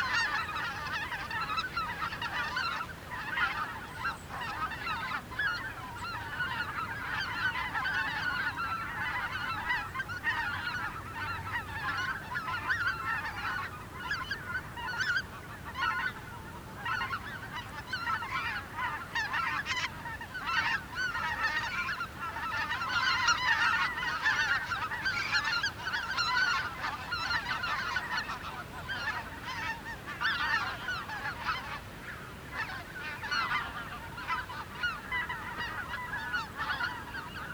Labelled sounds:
Greater White-fronted Goose (Anser albifrons)
- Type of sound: flight call